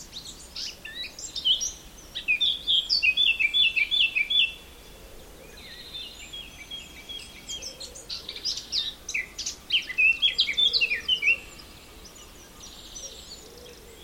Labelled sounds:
Eurasian Blackcap (Sylvia atricapilla)
- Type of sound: song